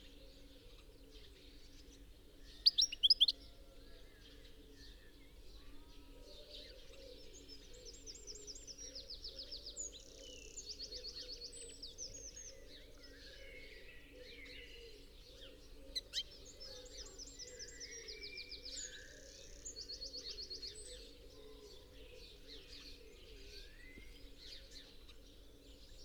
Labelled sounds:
European Goldfinch (Carduelis carduelis)
- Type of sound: song
- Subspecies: carduelis
- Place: Ryedale District, (near Helperthorpe) North Yorkshire, England, United Kingdom
- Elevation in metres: 80
- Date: 2020-05-30 06:17